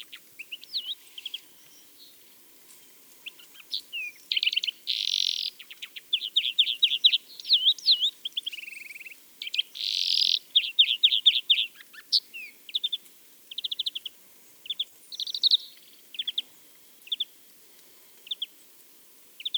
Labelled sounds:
European Greenfinch (Chloris chloris)
- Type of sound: song